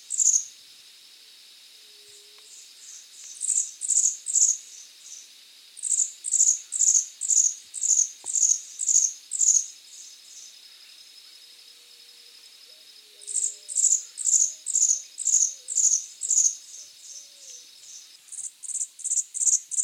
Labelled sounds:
Glittering-throated Emerald (Chionomesa fimbriata)
- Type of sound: dawn song